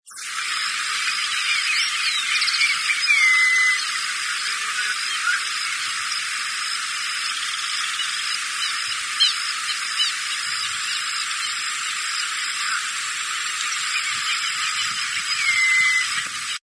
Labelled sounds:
Scarlet-headed Blackbird (Amblyramphus holosericeus)
- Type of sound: song
- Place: Ceibas, Gualeguaychú, Entre Rios, Argentina
- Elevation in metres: 10
- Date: 2006-03-24